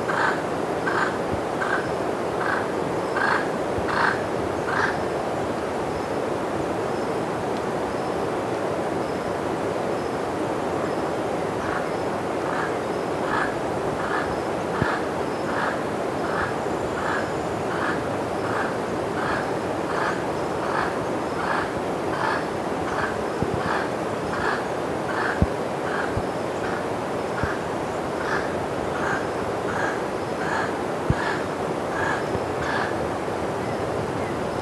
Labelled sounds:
Yellow-browed Toucanet (Aulacorhynchus huallagae)
- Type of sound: song